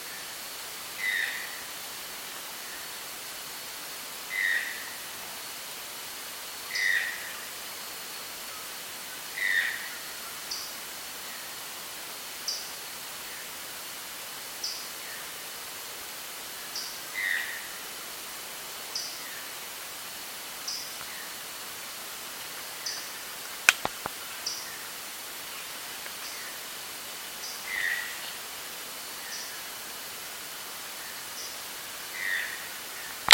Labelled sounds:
Channel-billed Toucan (Ramphastos vitellinus)
- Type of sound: song
- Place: Poxoréo, Mato Grosso, Brazil
- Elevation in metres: 340
- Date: 2012-07-25 08:00